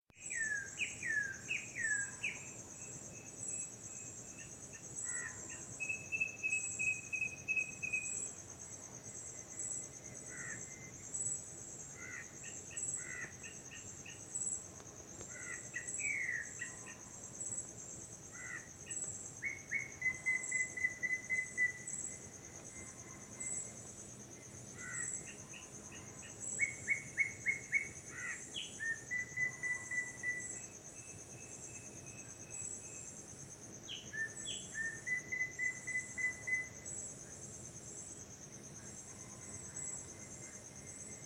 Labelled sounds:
White-bellied Drongo (Dicrurus caerulescens)
- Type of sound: call, song
- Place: Bardez (near Penha de França), North Goa, Goa, India
- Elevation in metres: 40
- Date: 2018-04-10 05:31